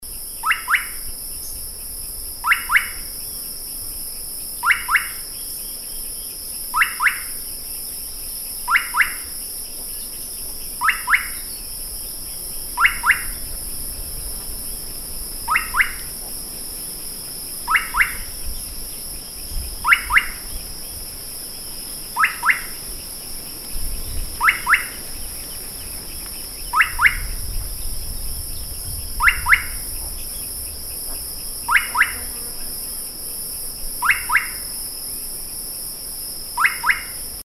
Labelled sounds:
Yellow-breasted Boubou (Laniarius atroflavus)
- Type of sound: song
- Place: Lake Awing, Bamenda Highlands, Cameroon
- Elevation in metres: 1300
- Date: 2012-04-06
- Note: not seen, singing from down slope near the lake edge. Not 100%, could be a Gonolek